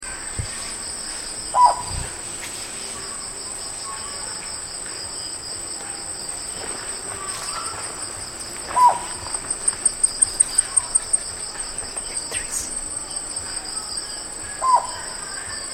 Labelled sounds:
Mantanani Scops Owl (Otus mantananensis)
- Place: Pandan Island, Honda Bay, Palawan, Philippines
- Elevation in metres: 2
- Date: 2009-04-26 19:00